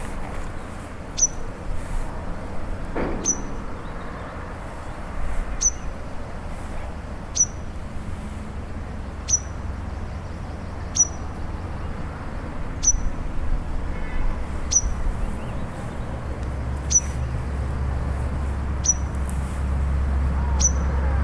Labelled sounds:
Sharpe's Rosefinch (Carpodacus verreauxii)
- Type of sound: call
- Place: Wolong-Balangshan Rd, bends below tunnel, Sichuan, China
- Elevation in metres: 3000
- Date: 2016-06-09 14:44